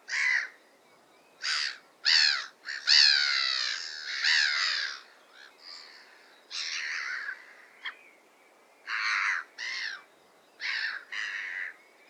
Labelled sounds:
Black-headed Gull (Chroicocephalus ridibundus)